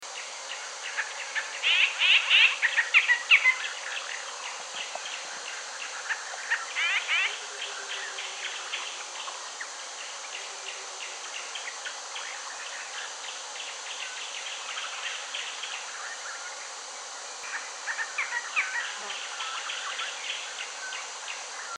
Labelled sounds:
Grey-olive Greenbul (Phyllastrephus cerviniventris)
- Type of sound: song
- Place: Mokwazi Forest, nr Chibaka, Nkhata Bay, Northern Region, Malawi
- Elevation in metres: 600
- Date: 2015-12-03 06:54
- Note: Originally identified as Terrestrial Brownbul and I am not totally convinced about the identication as Grey-olive Greenbul